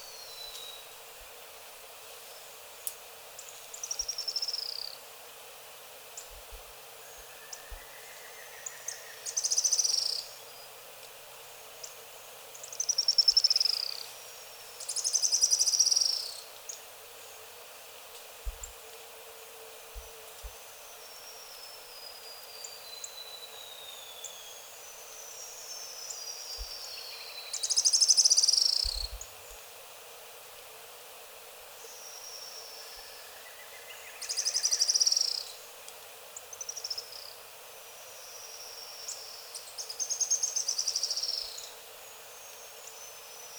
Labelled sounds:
Araucaria Tit-Spinetail (Leptasthenura setaria)
- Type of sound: song